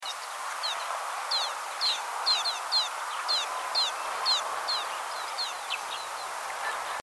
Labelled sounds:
Locust Finch (Paludipasser locustella)
- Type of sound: flight call
- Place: Malawi, Lilongwe airport dambo, Central Region
- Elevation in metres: 1200
- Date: 2015-12-04 08:09
- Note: Calls just at taking off and in flight. Small group of about 5-6 in the area, but sometimes on ground as single pair